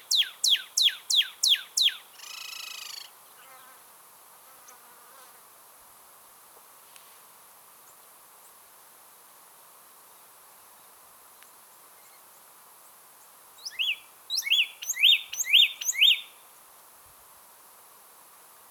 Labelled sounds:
Northern Cardinal (Cardinalis cardinalis)
- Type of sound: song